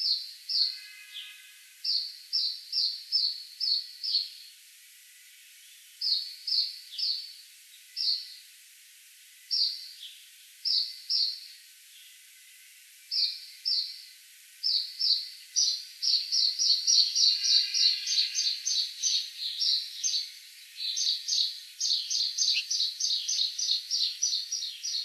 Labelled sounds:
House Sparrow (Passer domesticus)
- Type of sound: song